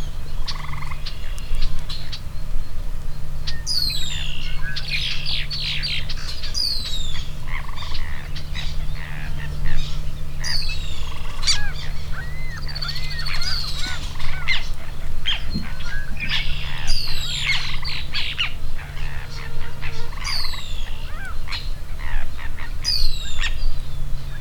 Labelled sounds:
Black Tern (Chlidonias niger)
- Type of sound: call